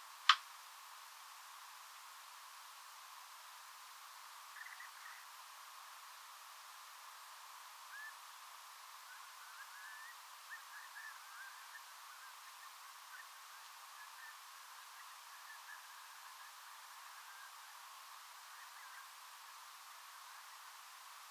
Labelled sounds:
Eurasian Curlew (Numenius arquata)